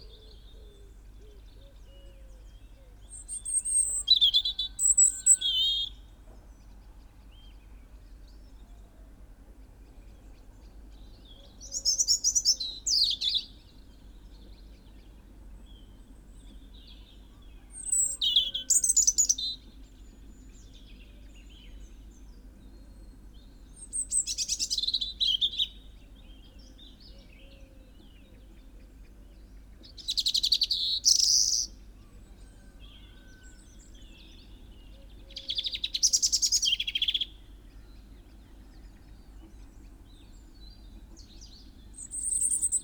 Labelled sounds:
European Robin (Erithacus rubecula)
- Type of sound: song